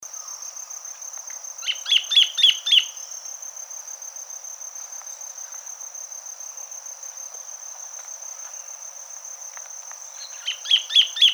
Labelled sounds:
Orange-breasted Thornbird (Phacellodomus ferrugineigula)
- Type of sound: song
- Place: Parque Estadual Intervales, SP, Brazil
- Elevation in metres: 850
- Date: 2011-02-13 18:10
- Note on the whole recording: Response to playback from bird about 2-3m up in bracken and second growth around building